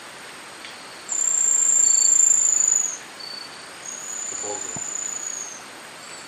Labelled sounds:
Ochre-collared Piculet (Picumnus temminckii)
- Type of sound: song
- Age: adult
- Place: Estrada Ribeirão do Tigre, Rio dos Cedros, Santa Catarina, Brazil
- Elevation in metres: 650
- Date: 2022-05-14 9:49